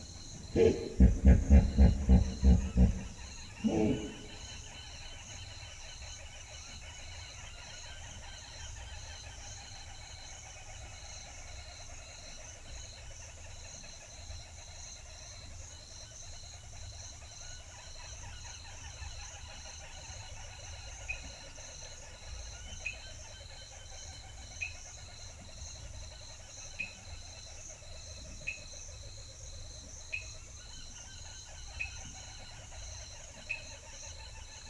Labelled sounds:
Three-banded Courser (Rhinoptilus cinctus)